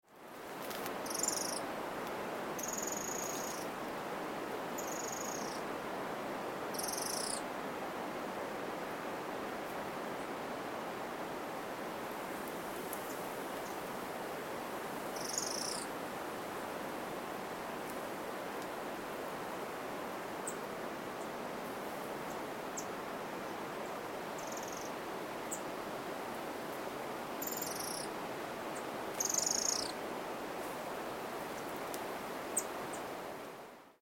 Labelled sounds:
Agile Tit-Tyrant (Uromyias agilis)
- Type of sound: call
- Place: Merida, Pico Humboldt trail, Venezuela
- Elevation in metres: 3000
- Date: 2007-07-30